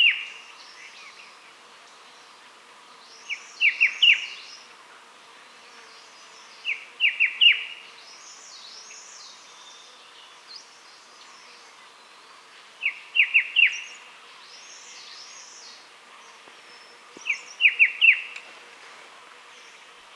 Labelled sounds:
Blyth's Shrike-babbler (Pteruthius aeralatus)
- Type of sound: song